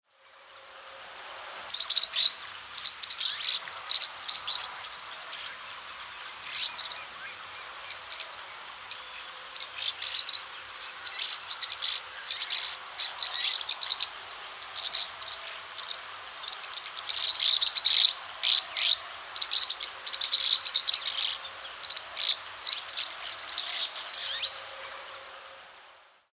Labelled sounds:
Pacific Parrotlet (Forpus coelestis)
- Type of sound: calls
- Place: Guayas: Manglares Churute Ecological Reserve, Ecuador
- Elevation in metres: 100
- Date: 1992-08-30
- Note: Moore et al. 2013: Bird Sounds of Ecuador DVD Perched flock